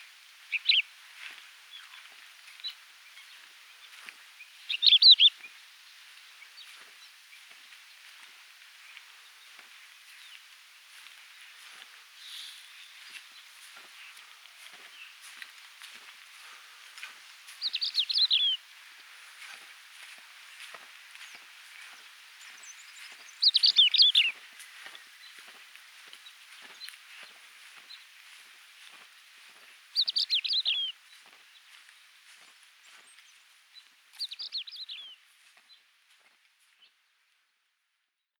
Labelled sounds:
Crested Lark (Galerida cristata)